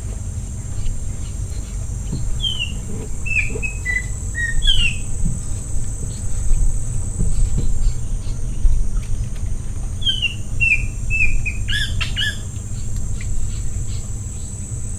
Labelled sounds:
Yellow Oriole (Icterus nigrogularis)